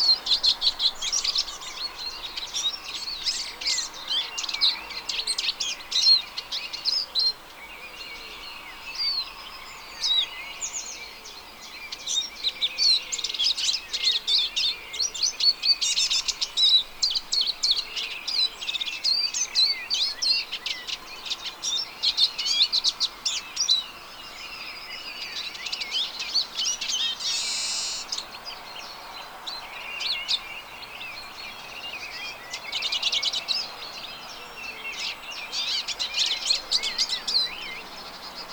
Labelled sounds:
Eurasian Siskin (Spinus spinus)
- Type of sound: song